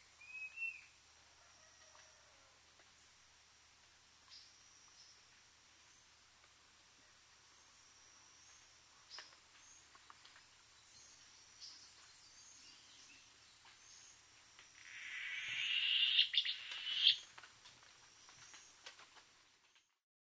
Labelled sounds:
Yapacana Antbird (Aprositornis disjuncta)